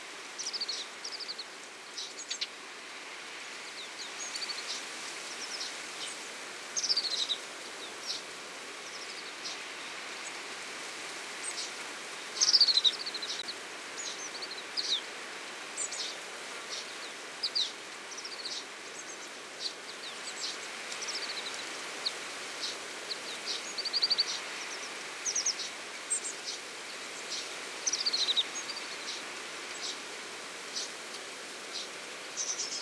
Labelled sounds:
Azure Tit (Cyanistes cyanus)